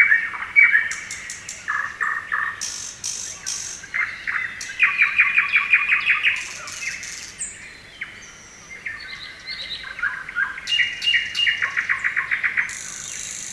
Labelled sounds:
Thrush Nightingale (Luscinia luscinia)
- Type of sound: song